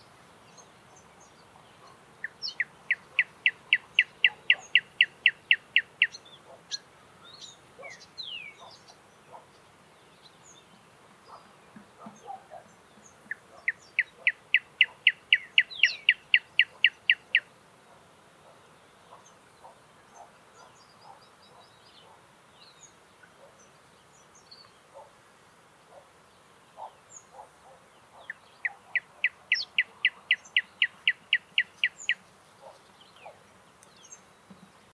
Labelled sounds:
Elegant Crescentchest (Melanopareia elegans)
- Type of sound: song